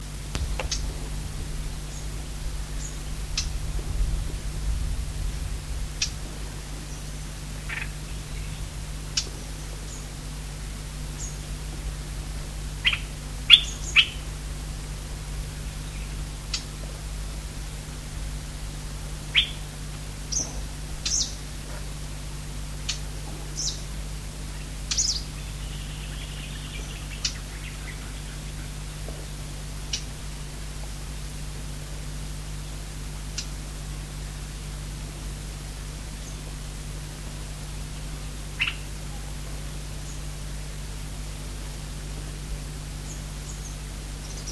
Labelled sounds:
Yellow-throated Bulbul (Pycnonotus xantholaemus)
- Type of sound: call
- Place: Andhra Pradesh, India
- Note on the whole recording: Previously published on AVoCet as AV5576. Certainty: 100%. ID determined by: not specifically indicated; recordist normally sees birds recorded and indicates if any question; matches XC 44873. GPS: rough estimate from Google Earth. Recorded November 1996